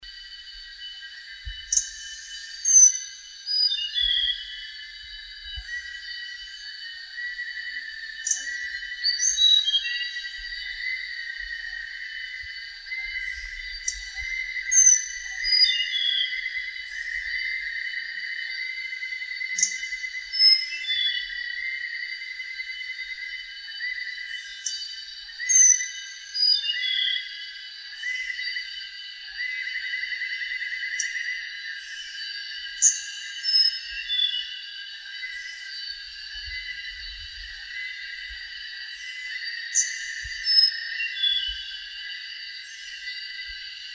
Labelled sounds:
Grey-chested Jungle Flycatcher (Cyornis umbratilis)
- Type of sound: song
- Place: Danum Valley Field Centre, Danum Valley, Sabah, Borneo, Malaysia
- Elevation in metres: 160
- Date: 2007-03-28